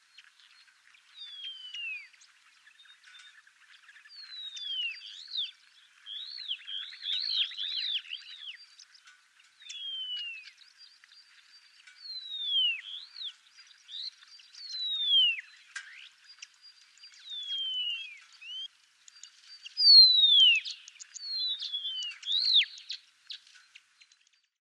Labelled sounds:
Eastern Long-billed Lark (Certhilauda semitorquata)
- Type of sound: song